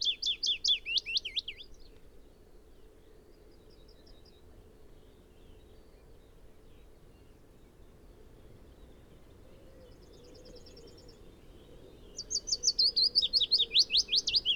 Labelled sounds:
Willow Warbler (Phylloscopus trochilus)
- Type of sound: song